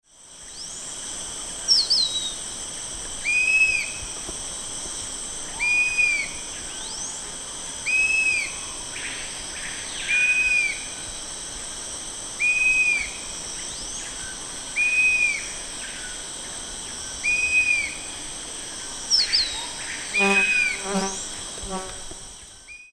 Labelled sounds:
Plumbeous Kite (Ictinia plumbea)
- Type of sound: call
- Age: juvenile
- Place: Saint-Georges, piste de Saut Maripa, French Guiana
- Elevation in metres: 50
- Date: 2011-09-20
- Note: juvenile outside nest, calling to an adult (waiting for food)